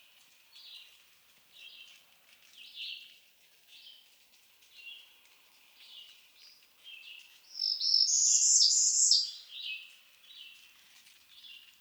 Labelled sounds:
Northern Parula (Setophaga americana)
- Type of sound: song